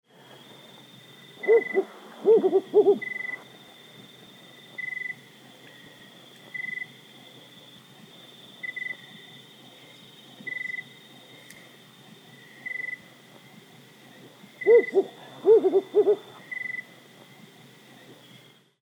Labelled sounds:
African Wood Owl (Strix woodfordii)
- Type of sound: song
- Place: Rubanda, Kabale, Western Region, Uganda
- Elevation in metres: 2400
- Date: 2015-02-25 20:21
- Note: This individual was singing before playback. It sang again from a low branch where it perched to investigate. Habitat: garden, fields, primary montane forest, plantation